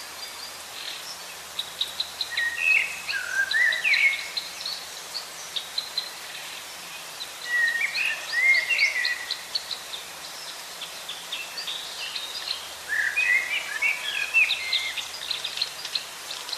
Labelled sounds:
Red Crossbill (Loxia curvirostra)